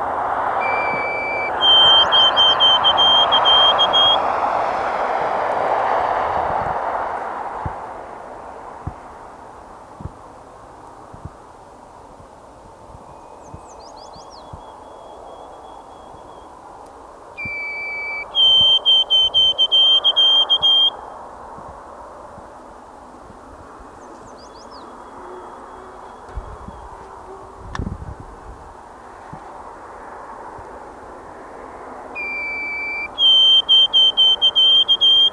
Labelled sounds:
White-throated Sparrow (Zonotrichia albicollis)
- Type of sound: song